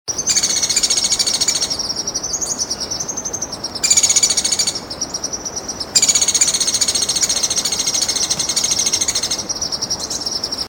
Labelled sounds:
Rufous-bellied Woodpecker (Dendrocopos hyperythrus)
- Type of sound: call
- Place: Nubding, Wangdue Phodrang, Bhutan
- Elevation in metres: 2600
- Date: 2019-04-01 07:00